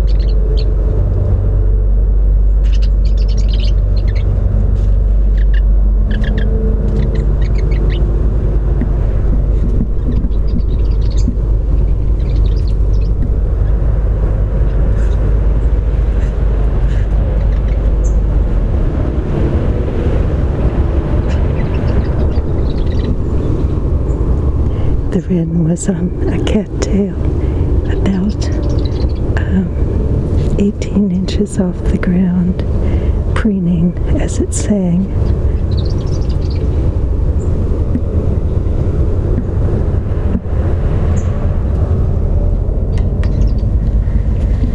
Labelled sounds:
Marsh Wren (Cistothorus palustris)